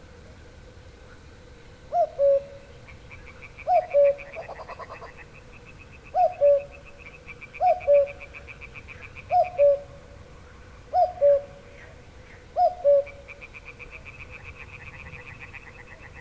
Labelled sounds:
Common Cuckoo (Cuculus canorus)
- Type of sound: song
- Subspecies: canorus
- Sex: male
- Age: adult
- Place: Zalavár, Keszthely District, Zala County, Hungary
- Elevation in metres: 110
- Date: 2018-05-01 20:47
- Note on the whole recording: No modification. Nice background with amphibians (European Tree Frogs, among others), calling in a marshland (Kis-Balaton)